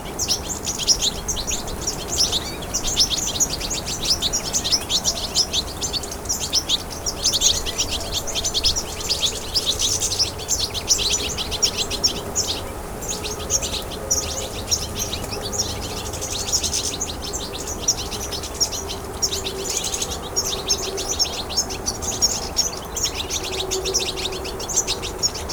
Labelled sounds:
European Goldfinch (Carduelis carduelis)
- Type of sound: call